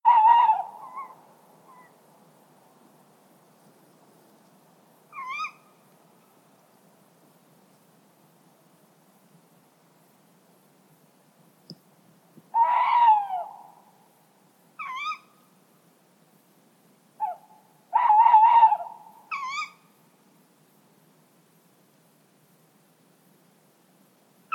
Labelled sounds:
Tawny Owl (Strix aluco)
- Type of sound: song
- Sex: female, male
- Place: Mändjala, Saaremaa Parish, Saare maakond, Estonia
- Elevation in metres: 10
- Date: 2019-09-01 00:50
- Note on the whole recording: Up in the trees, near the road and buildings, in the middle of the night